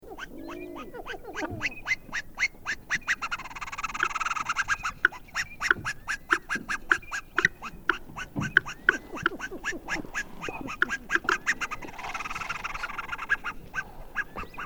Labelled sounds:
Andean Goose (Chloephaga melanoptera)
- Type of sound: call
- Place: Parinacota, Parque Nacional Lauca, XV Region, Chile
- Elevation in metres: 4400
- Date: 2011-11-20 08:15
- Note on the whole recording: calls from a pair of birds, given as I was walking towards them